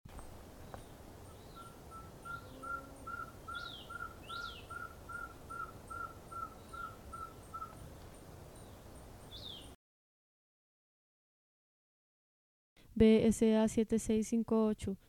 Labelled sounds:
Andean Pygmy Owl (Glaucidium jardinii)
- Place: La Cristalina, Colombia
- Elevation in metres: 3100
- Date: 2002-02-21